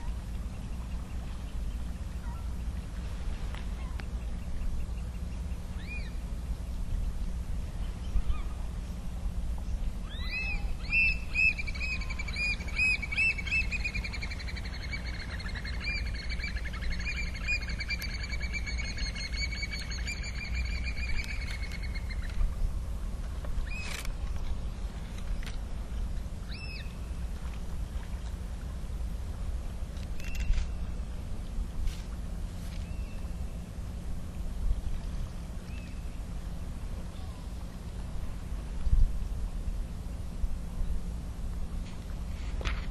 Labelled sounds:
Black Oystercatcher (Haematopus bachmani)
- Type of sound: call